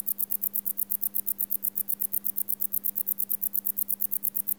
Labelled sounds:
Wartbiter (Decticus verrucivorus)
- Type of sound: calling song
- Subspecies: verrucivorus
- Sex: male
- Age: adult
- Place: Lazio, Mt. Terminillio near Rieti, Italy
- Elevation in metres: 1800
- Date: 1996-09-13
- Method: studio recording
- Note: Filename: deve9604_500.wav; light: position-detection lamp; tape no.: RKG96-3; Fluegelbewegung